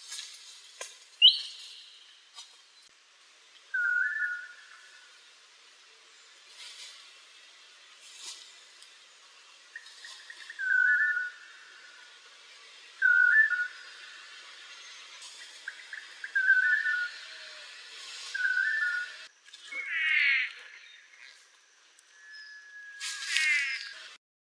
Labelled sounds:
Long-tailed Manakin (Chiroxiphia linearis)
- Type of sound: call